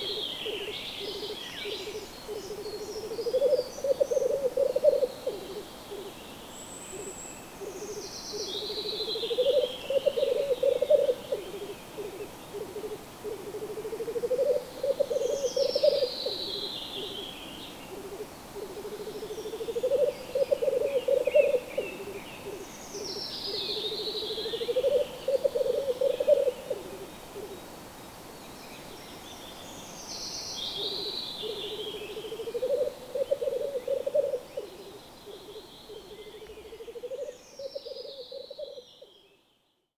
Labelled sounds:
Black Grouse (Lyrurus tetrix)
- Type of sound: song